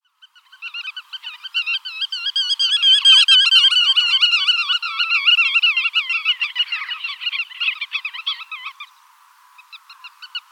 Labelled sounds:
Black-tailed Godwit (Limosa limosa)
- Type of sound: song
- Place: Fuhlensee, Dithmarschen, Schleswig-Holstein, Germany
- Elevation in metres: 0
- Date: 2011-04-23
- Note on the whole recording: above partly uncultivated pastures